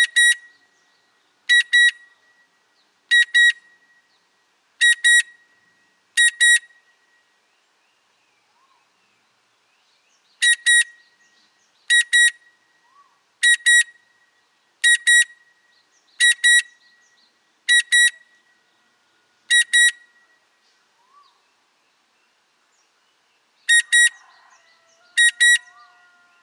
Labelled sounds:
Chestnut-winged Cuckoo (Clamator coromandus)